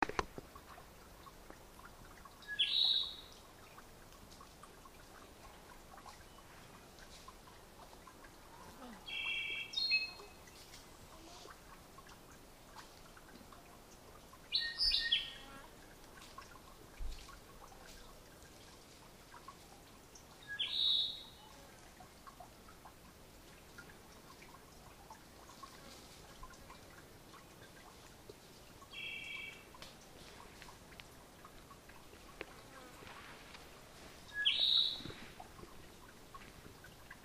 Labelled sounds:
Slate-colored Solitaire (Myadestes unicolor)
- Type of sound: song
- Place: PN La Tigra--Sector Jutiapa sendero principal (Reales Minas), Francisco Morazán, HN, Honduras
- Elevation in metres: 1800
- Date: 2015-08-09 14:30